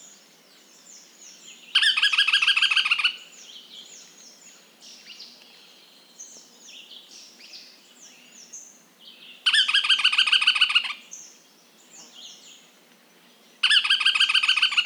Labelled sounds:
White-eyed Foliage-gleaner (Automolus leucophthalmus)
- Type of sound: song